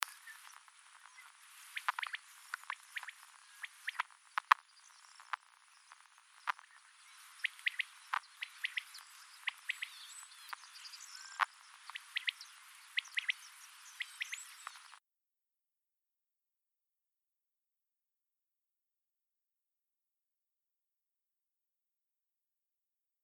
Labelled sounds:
Common Quail (Coturnix coturnix)
- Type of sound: alarm call
- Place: Apaj, Ráckevei, Pest County, Hungary
- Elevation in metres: 90
- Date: 2015-06-28 12:30